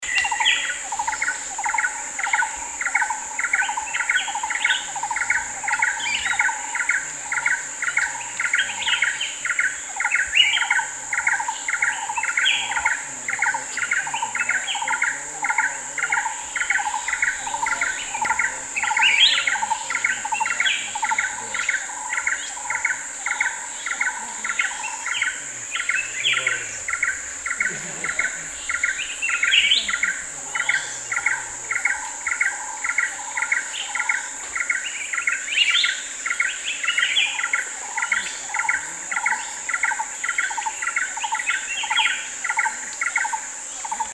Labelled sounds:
Blue-eared Barbet (Psilopogon duvaucelii)
- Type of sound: song
- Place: Kaeng Krachan National Park, Panoenthung Campsite, Km 30-32, Phetchaburi, Thailand
- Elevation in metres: 925
- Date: 2012-01-25